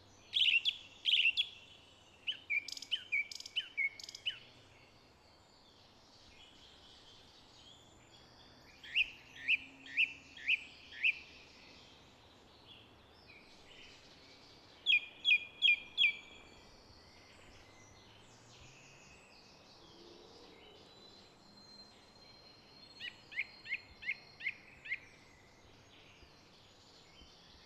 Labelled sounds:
Song Thrush (Turdus philomelos)
- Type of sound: song